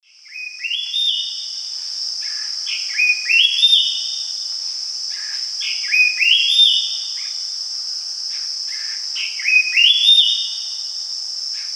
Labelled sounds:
White-chested Babbler (Pellorneum rostratum)
- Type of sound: song
- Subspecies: rostratum
- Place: Ranong Mangrove Biosphere Reserve, Thailand
- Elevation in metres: 10
- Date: 2014-05-01 17:00
- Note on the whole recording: Bird was singing and foraging among mangrove roots and low vegetation. It later responded to playback of this recording